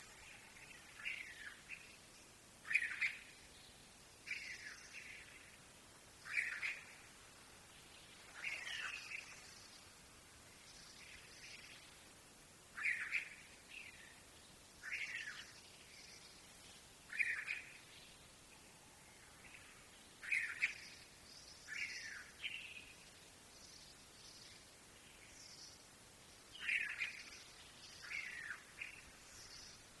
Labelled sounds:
Blue Pitta (Hydrornis cyaneus)
- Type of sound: song
- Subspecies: aurantiacus
- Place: (Phnom Aoral) ឃុំ ត្រពាំងជោ, ស្រុកឱរ៉ាល់, ខេត្តកំពង់ស្ពឺ, Cambodia
- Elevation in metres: 1700
- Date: 2015-02-15 07:00